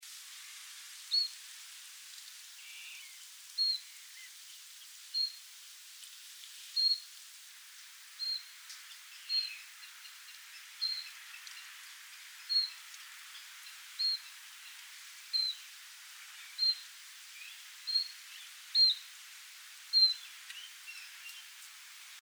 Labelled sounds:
Common Chiffchaff (Phylloscopus collybita)
- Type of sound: call
- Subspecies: tristis
- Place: Police, Zachodniopomorskie, Poland
- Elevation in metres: 0
- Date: 2022-01-16 13:30